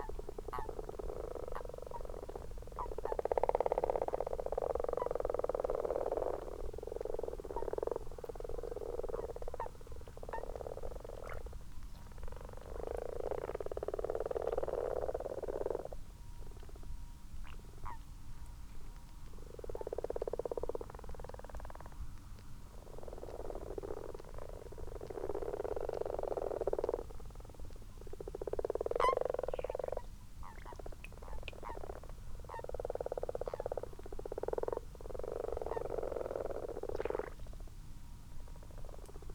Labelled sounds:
Common Frog (Rana temporaria)
- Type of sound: advertisement call